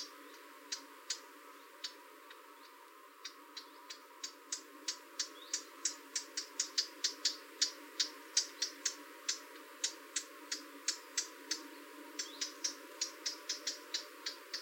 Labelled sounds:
Eurasian Blackcap (Sylvia atricapilla)